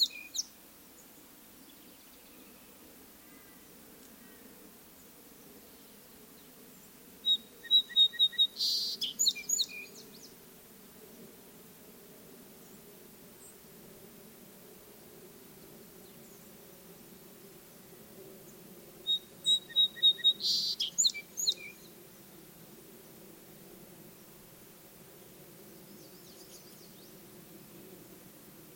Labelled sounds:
Song Sparrow (Melospiza melodia)
- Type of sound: song